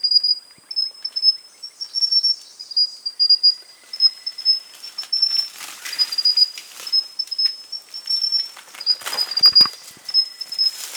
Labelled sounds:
Spotted Elachura (Elachura formosa)
- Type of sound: song
- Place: Monghsat (near Mae Ai), Mae Ai District, Chiang Mai, Thailand
- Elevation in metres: 2000
- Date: 2014-02-27 07:50
- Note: Two birds seen later. In damp, densely vegetated gully with stream. On Thai side of the border. Same birds as XC564708